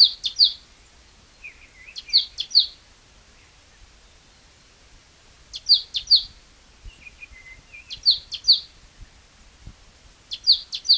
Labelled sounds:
Great Tit (Parus major)
- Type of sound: subsong